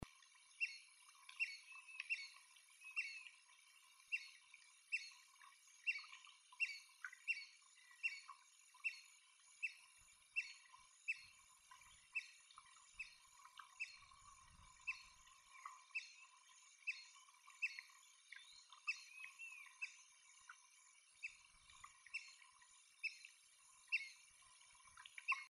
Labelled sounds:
Black-bellied Whistling Duck (Dendrocygna autumnalis)
- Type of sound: alarm call
- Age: juvenile
- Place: Mata da Ozara, São Sebastião do Tocantins, Tocantins, Brazil
- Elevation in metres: 110
- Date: 2014-06-27 09:30